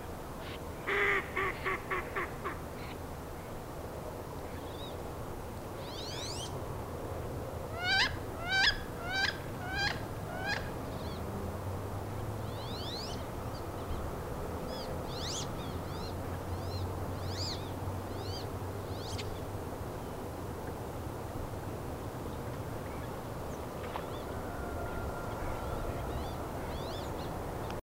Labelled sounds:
Wood Duck (Aix sponsa)